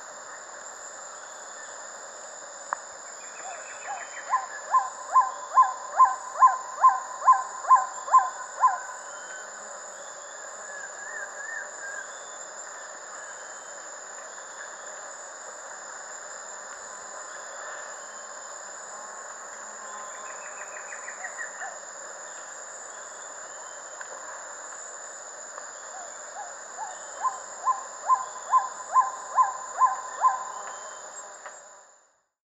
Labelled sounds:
Black-tailed Trogon (Trogon melanurus)
- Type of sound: song